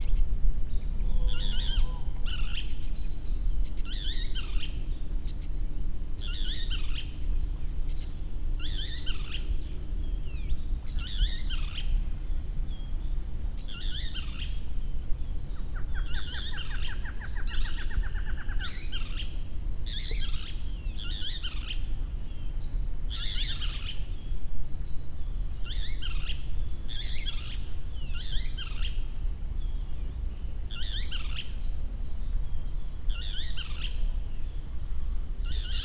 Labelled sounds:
Boat-billed Flycatcher (Megarynchus pitangua)
- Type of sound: song
- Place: Wayabo, French Guiana
- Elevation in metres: 40
- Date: 2013-09-17 07:30
- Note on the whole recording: Pastures with a few trees